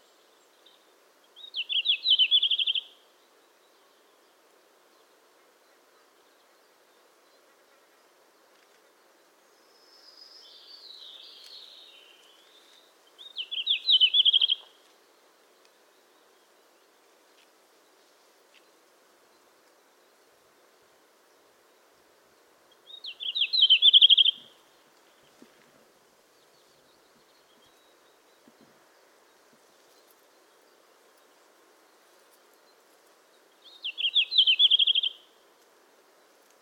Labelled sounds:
Red-flanked Bluetail (Tarsiger cyanurus)
- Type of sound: song